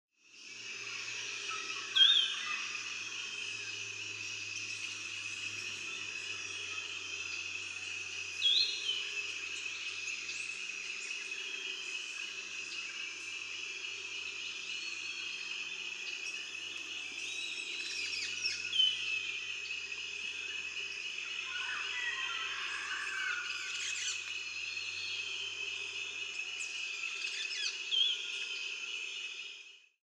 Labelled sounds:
Pink-throated Becard (Pachyramphus minor)